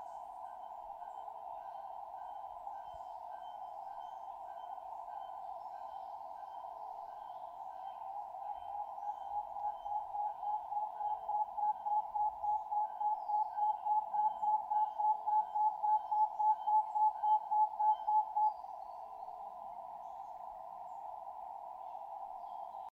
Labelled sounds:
Spotted Bamboowren (Psilorhamphus guttatus)
- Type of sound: song